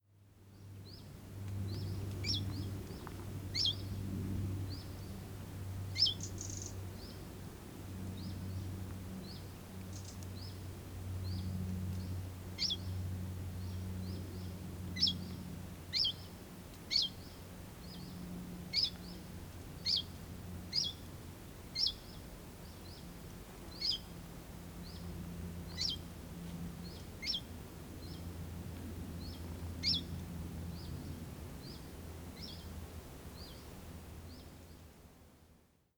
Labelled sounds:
Common Chiffchaff (Phylloscopus collybita)
- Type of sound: call, sweeoo call
- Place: Naturpark Stromberg-Heuchelberg, Baden-Württemberg, Germany
- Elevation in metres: 280
- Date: 2017-09-16 15:26
- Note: Unusual sweeoo call. In background "normal" sweeoo call. Bird was pretty close, but hidden in dense vegetation. Common Chiffchaff (Phylloscopus collybita) sweeoo calls 2017